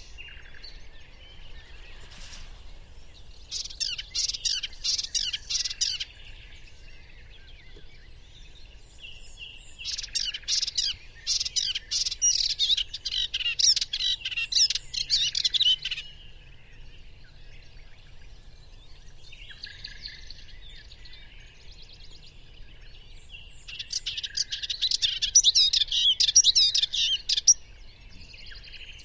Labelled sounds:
Melodious Warbler (Hippolais polyglotta)